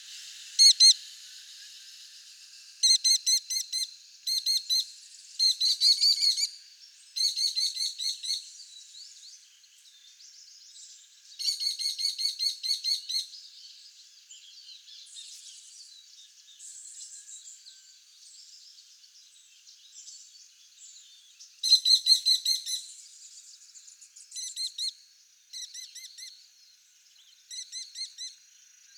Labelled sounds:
American Kestrel (Falco sparverius)
- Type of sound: alarm call, flight call
- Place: Guadalupe Hidalgo, San Lorenzo Cacaotepec, Oaxaca, Mexico
- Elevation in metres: 1600
- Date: 2021-10-21 07:30